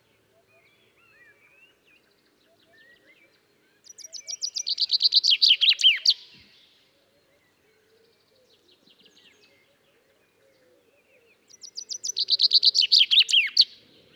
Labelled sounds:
Common Chaffinch (Fringilla coelebs)
- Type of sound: song